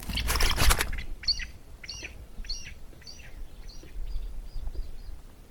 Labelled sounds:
Barbary Partridge (Alectoris barbara)
- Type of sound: alarm call
- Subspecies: spatzi
- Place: Atlas mountains near Agadir, Morocco
- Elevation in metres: 1000
- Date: 2011-03-26
- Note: call of a bird just being flushed, beginning of call truncated